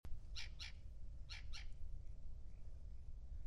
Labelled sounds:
Purplish Jay (Cyanocorax cyanomelas)
- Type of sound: call
- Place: Lomas de Arena, Santa Cruz, Bolivia
- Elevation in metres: 420
- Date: 2016-09-05 10:00